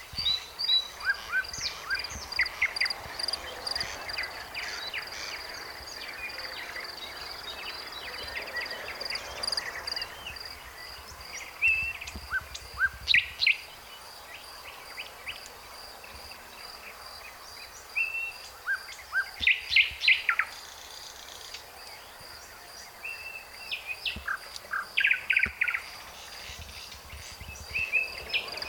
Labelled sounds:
Thrush Nightingale (Luscinia luscinia)
- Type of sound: song